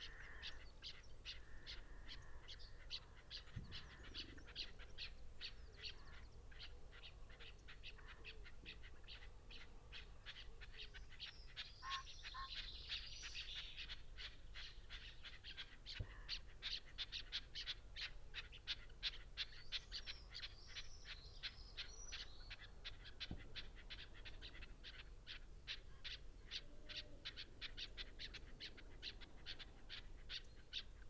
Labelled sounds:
Red-legged Partridge (Alectoris rufa)
- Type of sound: call